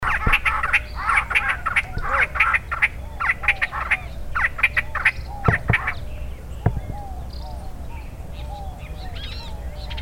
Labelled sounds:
Rufous-backed Wren (Campylorhynchus capistratus)
- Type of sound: song
- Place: Choluteca, Choluteca, Departamento de Choluteca, Honduras
- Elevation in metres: 60
- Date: 2021-01-16 07:00